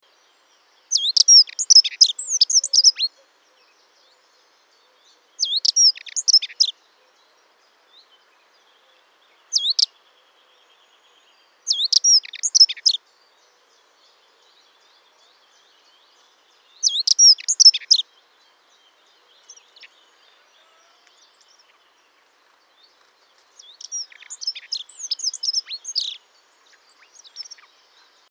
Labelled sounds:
Dunnock (Prunella modularis)
- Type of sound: song
- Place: Zwinbosjes, Knokke-Heist, West-Vlaanderen, Belgium
- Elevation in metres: 0
- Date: 2020-05-27